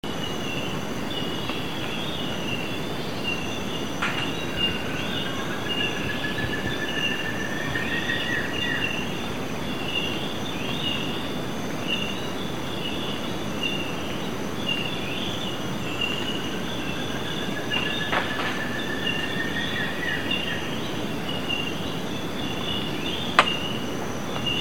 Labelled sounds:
Greyish Mourner (Rhytipterna simplex)
- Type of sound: song
- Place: Paucarillo, rio Orosa, Loreto, Peru
- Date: 1996-08-11